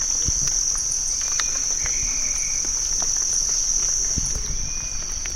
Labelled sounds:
Dusky-capped Flycatcher (Myiarchus tuberculifer)
- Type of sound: call
- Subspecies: nigriceps
- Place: Ruta Pachijal, Mindo (near Rancho del Medio), Pichincha, Ecuador
- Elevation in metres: 1600
- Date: 2023-10-25 17:28
- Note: With cicada's, frog etc